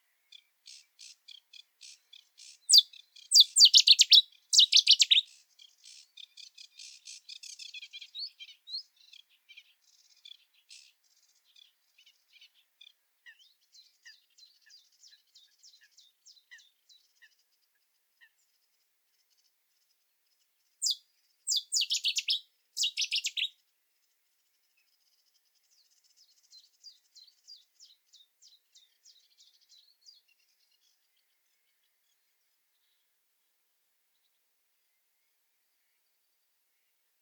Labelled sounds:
Cetti's Warbler (Cettia cetti)
- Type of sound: song
- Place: Bernissart, Hainaut, Wallonie, Belgium
- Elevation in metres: 20
- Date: 2019-04-04 07:00